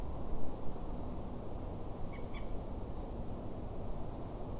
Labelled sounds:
Common Moorhen (Gallinula chloropus)
- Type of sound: nocturnal flight call
- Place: Great Britain (near Huddersfield), West Yorkshire, England, United Kingdom
- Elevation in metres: 150
- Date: 2021-04-08 01:35